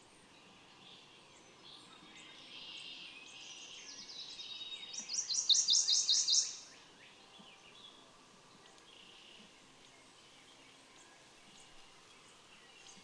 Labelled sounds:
Prothonotary Warbler (Protonotaria citrea)